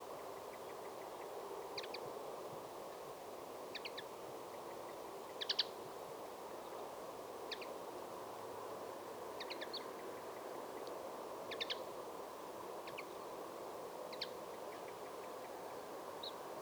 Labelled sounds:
Common Linnet (Linaria cannabina)
- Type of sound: call, flight call
- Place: Arrondissement de Carcassonne (near Cazilhac), Aude, Occitanie, France
- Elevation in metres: 150
- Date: 2023-04-05 20:00